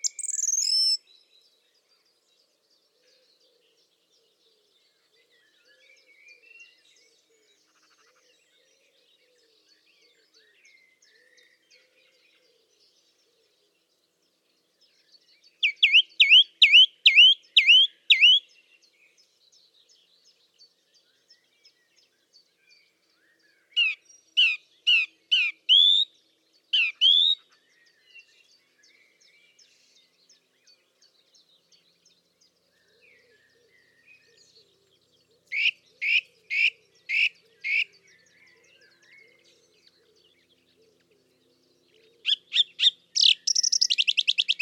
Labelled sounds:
Song Thrush (Turdus philomelos)
- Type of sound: song